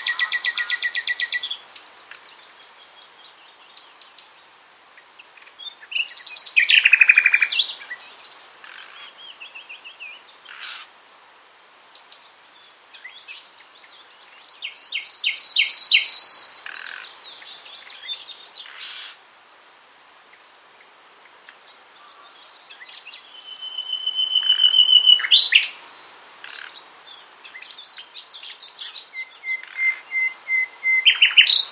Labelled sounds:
Common Nightingale (Luscinia megarhynchos)
- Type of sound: song